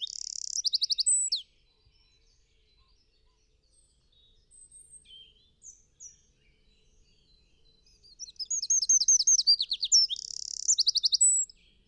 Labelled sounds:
Eurasian Wren (Troglodytes troglodytes)
- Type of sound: song